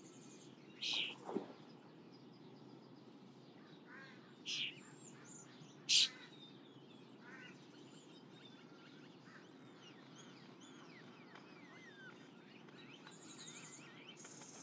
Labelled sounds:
Great-tailed Grackle (Quiscalus mexicanus)
- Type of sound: song